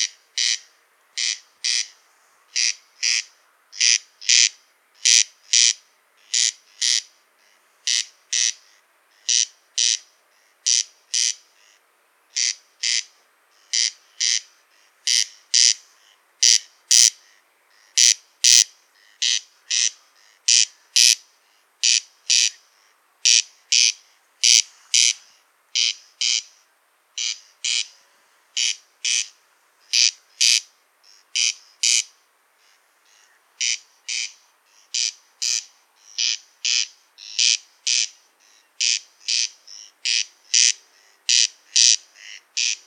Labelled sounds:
Corn Crake (Crex crex)
- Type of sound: song